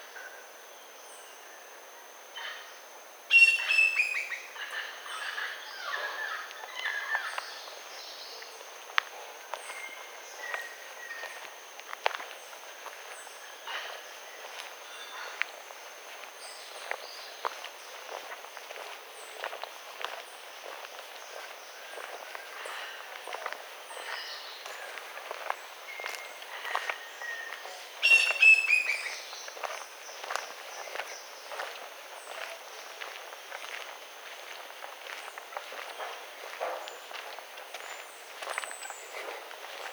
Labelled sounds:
Cinnamon Woodpecker (Celeus loricatus)
- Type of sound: song